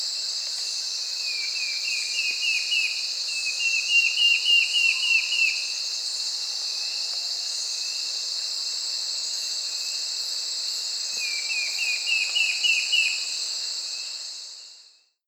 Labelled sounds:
Sooty Antbird (Percnostola fortis)
- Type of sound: song
- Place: Reserva Natural Palmarí, Rio Javarí, AM, Brazil
- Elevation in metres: 80
- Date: 2018-09-10 08:00